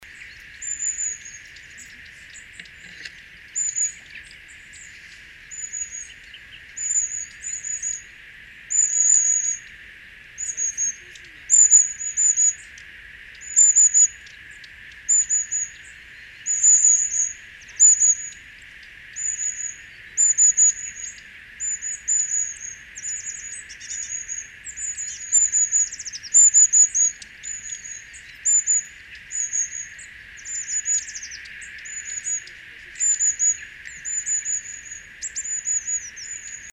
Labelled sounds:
Long-tailed Tit (Aegithalos caudatus)
- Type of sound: call
- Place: Augsburger Mullberg, Schwaben, Bayern, Germany
- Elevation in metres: 500
- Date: 2017-10-18 07:30
- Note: Migration countings Editing: High-pass filter, cutoff frequency 2kHz, some amplification. Equipment: Olympus WS-822 digital recorder with Wildtronics Mono amplified parabolic microphone